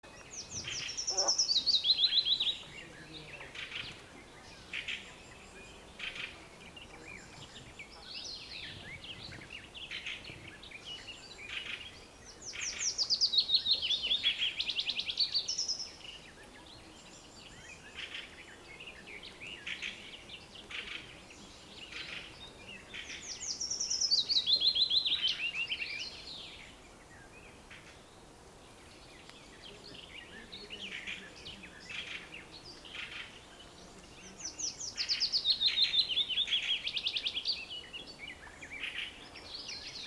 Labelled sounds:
Willow Warbler (Phylloscopus trochilus)
- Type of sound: song
- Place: Viktoriya, gorod Cheboksary, Chuvashia, Russian Federation
- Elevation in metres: 120
- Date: 2020-06-07 10:00